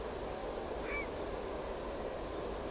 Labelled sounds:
Grey Heron (Ardea cinerea)
- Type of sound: nocturnal flight call
- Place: la Ville Allio Plourhan, Côtes-d'Armor, Bretagne, France
- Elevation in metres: 80
- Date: 2024-03-31 03:30